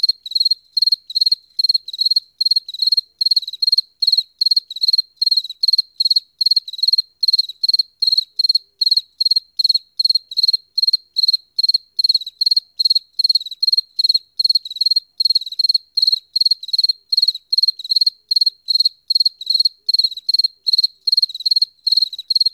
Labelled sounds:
Field Cricket (Gryllus campestris)
- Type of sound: calling song